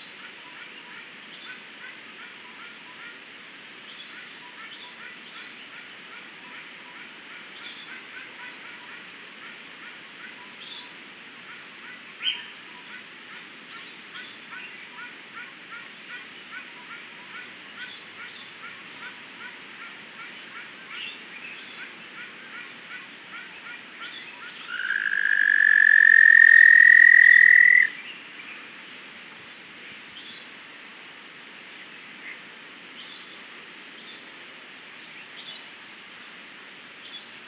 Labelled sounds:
Scaly-throated Honeyguide (Indicator variegatus)
- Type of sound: song